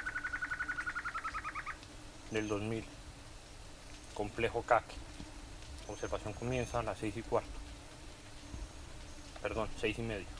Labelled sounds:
Amazonian Antshrike (Thamnophilus amazonicus)